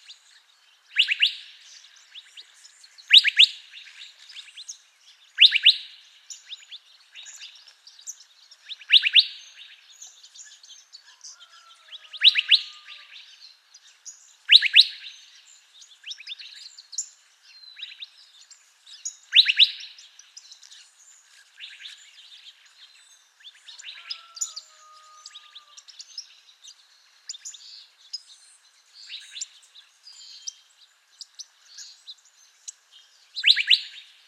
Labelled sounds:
Curve-billed Thrasher (Toxostoma curvirostre)
- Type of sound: call